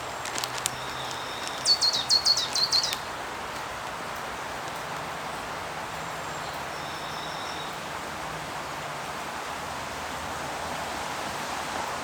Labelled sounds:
Oak Titmouse (Baeolophus inornatus)
- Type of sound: song